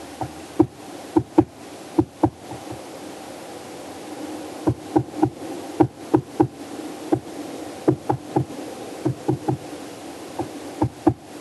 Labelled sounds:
Black Woodpecker (Dryocopus martius)
- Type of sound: drumming